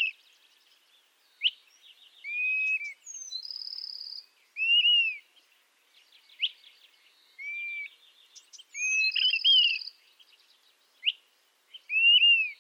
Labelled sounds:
Dusky-capped Flycatcher (Myiarchus tuberculifer)
- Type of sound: dawn song